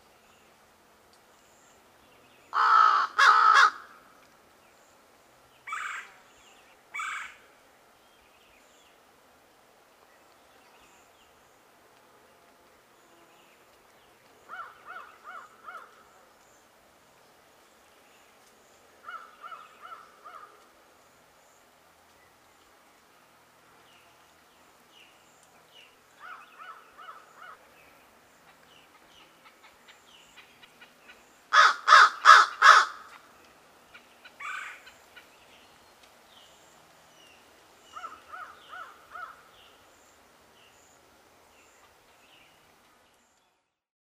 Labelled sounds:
American Crow (Corvus brachyrhynchos)
- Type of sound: call